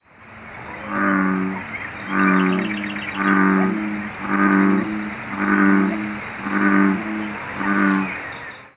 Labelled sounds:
American Bullfrog (Aquarana catesbeiana)
- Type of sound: advertisement call
- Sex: male
- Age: adult
- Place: Bolivar Peninsula, Galveston County, Texas, United States
- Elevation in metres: 0
- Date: 2015-06-01 11:40